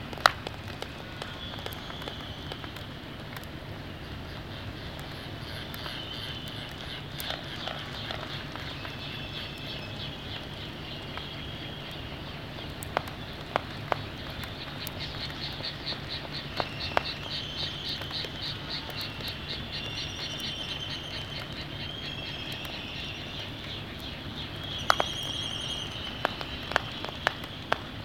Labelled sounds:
Laysan Albatross (Phoebastria immutabilis)